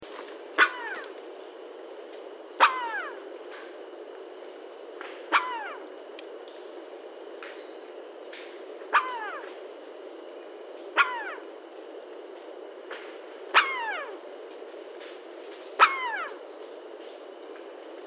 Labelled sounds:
Bare-faced Curassow (Crax fasciolata)
- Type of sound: call
- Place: Cristalino Jungle Lodge, MT, Brazil
- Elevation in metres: 250
- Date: 2009-08-18 13:30
- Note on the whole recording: calls from a female bird; sound of the bird walking on dry leaves near the end of the cut